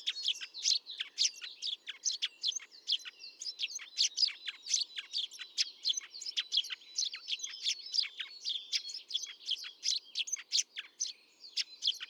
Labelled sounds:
Eurasian Tree Sparrow (Passer montanus)
- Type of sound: song